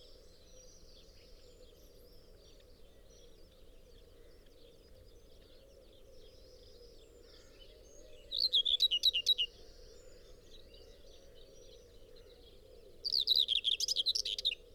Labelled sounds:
Common Whitethroat (Curruca communis)